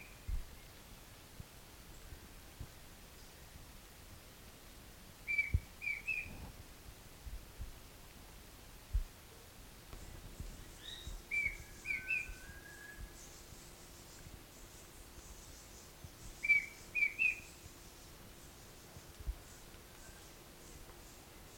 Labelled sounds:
Brown-banded Antpitta (Grallaria milleri)
- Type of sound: song